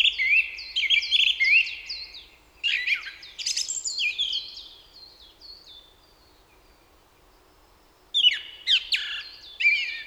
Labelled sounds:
Song Thrush (Turdus philomelos)
- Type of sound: song